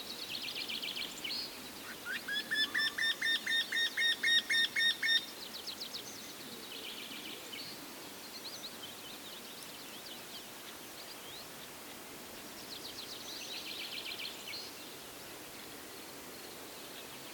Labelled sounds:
Eurasian Wryneck (Jynx torquilla)
- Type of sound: song
- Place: De Zoom - Kalmthoutse Heide (near Kalmthout), Antwerpen, Vlaanderen, Belgium
- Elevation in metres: 20
- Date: 2019-05-12 00:00